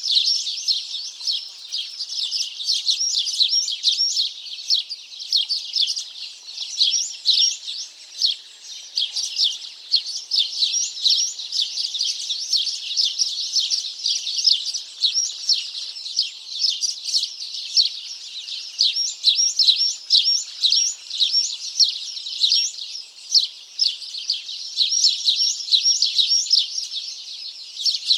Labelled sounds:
Spanish Sparrow (Passer hispaniolensis)